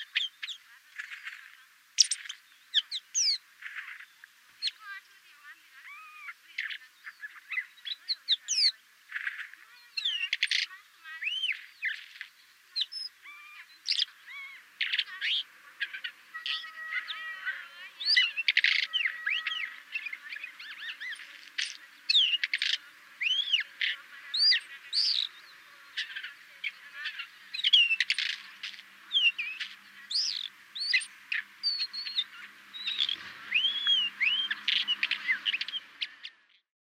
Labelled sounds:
Isabelline Wheatear (Oenanthe isabellina)
- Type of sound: song
- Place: Sululta plain, Ethiopia
- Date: 2015-11-30 13:00